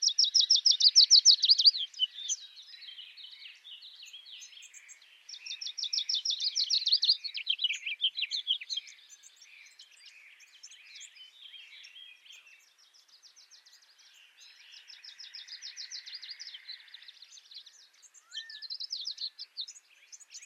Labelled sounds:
Lucy's Warbler (Leiothlypis luciae)